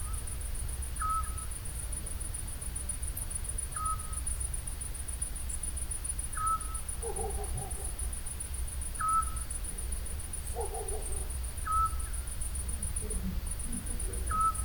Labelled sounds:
Eurasian Scops Owl (Otus scops)
- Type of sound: song